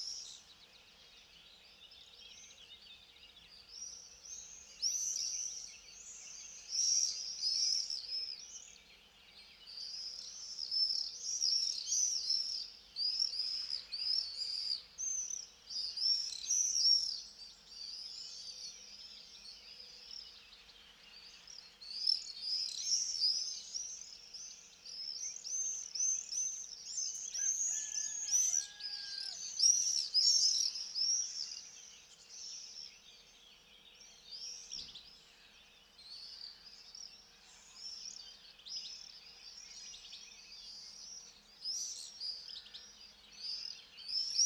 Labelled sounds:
Common Swift (Apus apus)
- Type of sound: flight call